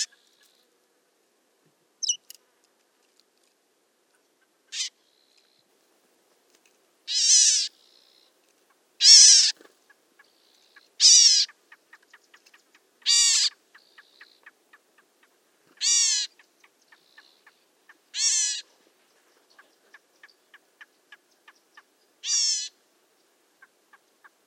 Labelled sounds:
Black-capped Gnatcatcher (Polioptila nigriceps)
- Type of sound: call